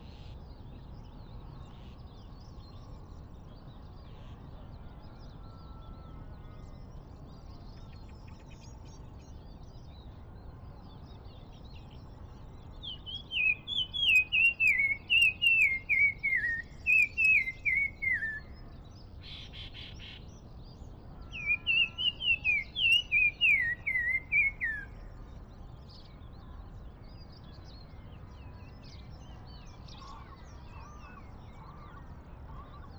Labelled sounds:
Black-crowned Tchagra (Tchagra senegalus)